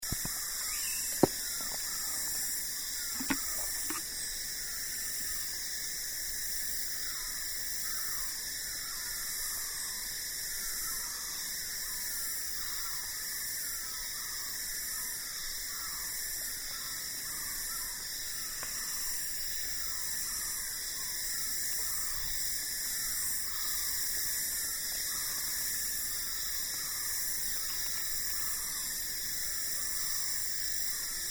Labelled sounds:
Ruddy Kingfisher (Halcyon coromanda)
- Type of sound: call
- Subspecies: pelingensis
- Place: north of Kawalu, Peleng (site 1), Indonesia
- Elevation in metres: 50
- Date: 2011-06-25 09:00
- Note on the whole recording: not seen. At least two different birds but may not be the same birds as on XC95078